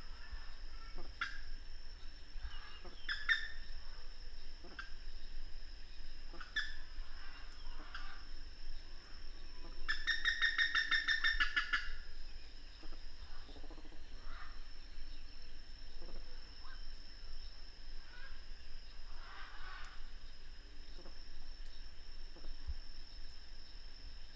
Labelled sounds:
Plumbeous Ibis (Theristicus caerulescens)
- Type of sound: song